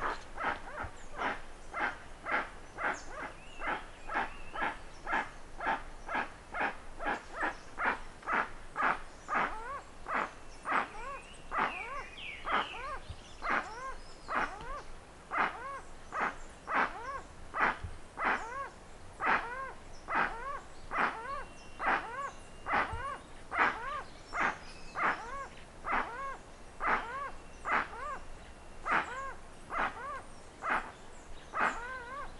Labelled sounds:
Dusky-legged Guan (Penelope obscura)
- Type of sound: song